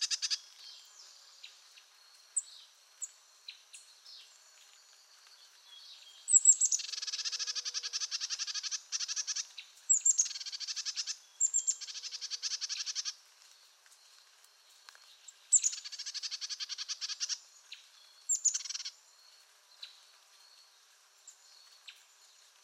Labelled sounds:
Bridled Titmouse (Baeolophus wollweberi)
- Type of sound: call